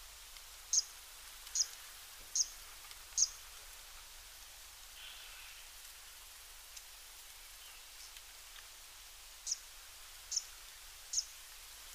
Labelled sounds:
Zitting Cisticola (Cisticola juncidis)
- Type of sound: flight call